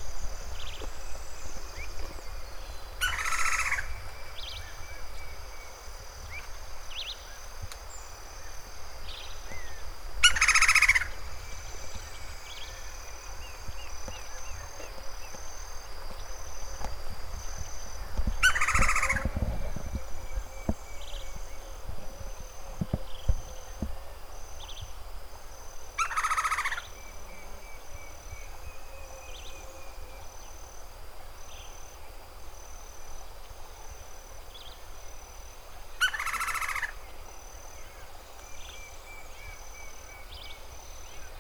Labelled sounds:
Lineated Woodpecker (Dryocopus lineatus)
- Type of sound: song